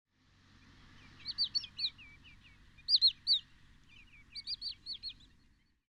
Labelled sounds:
Wood Sandpiper (Tringa glareola)
- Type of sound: flight call
- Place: L'Encanyissada, Delta de l'Ebre, Spain
- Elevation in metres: 0
- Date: 2023-03-23 18:00